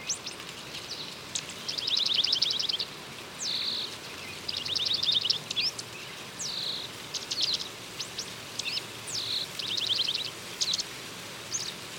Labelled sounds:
Dark-eyed Junco (Junco hyemalis)